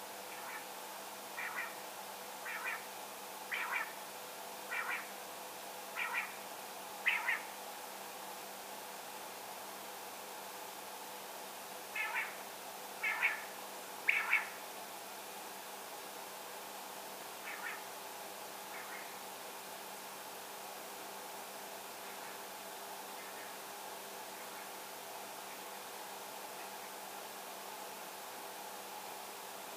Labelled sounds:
Common Quail (Coturnix coturnix)
- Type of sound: flight call, nocturnal flight call
- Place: Rochefort, Charente-Maritime, Nouvelle-Aquitaine, France
- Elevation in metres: 10
- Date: 2022-05-04 00:30